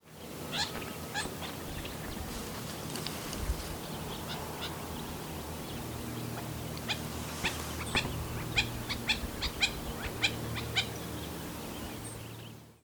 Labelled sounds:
Gambel's Quail (Callipepla gambelii)
- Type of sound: call
- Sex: male
- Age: adult
- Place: Mesilla Valley Bosque State Park, Doña Ana Cty, New Mexico, United States
- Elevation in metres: 1200
- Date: 2018-10-14 7:32
- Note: natural vocalization of male in covey moving around the ground in mesquite